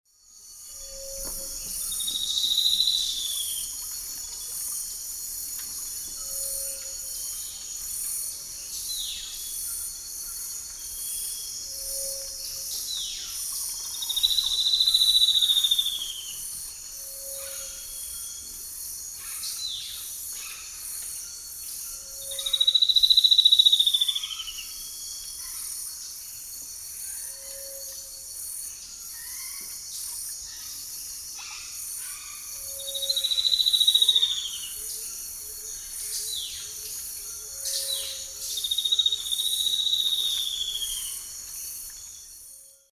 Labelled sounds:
Spot-winged Antbird (Myrmelastes leucostigma)
- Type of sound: call, song
- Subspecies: subplumbeus
- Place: Sucumbíos: 'Sacha Lodge', n bank Río Napo, Ecuador
- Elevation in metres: 220